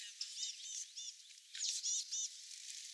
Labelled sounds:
Eurasian Blue Tit (Cyanistes caeruleus)
- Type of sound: begging call
- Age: juvenile
- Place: Rochefort-en-Yvelines, Yvelines, Île-de-France, France
- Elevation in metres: 110
- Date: 2020-08-08 06:00